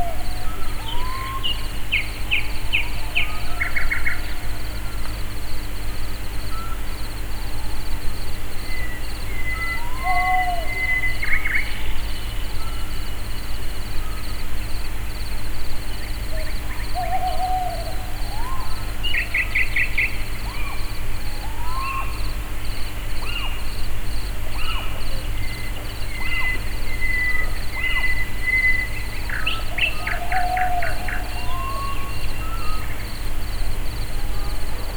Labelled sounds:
Eurasian Scops Owl (Otus scops)